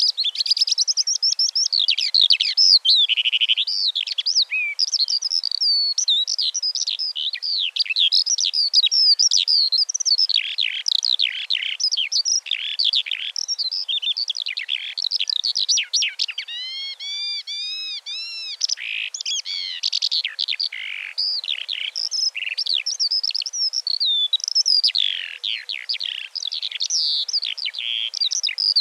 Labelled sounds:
Eurasian Skylark (Alauda arvensis)
- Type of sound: song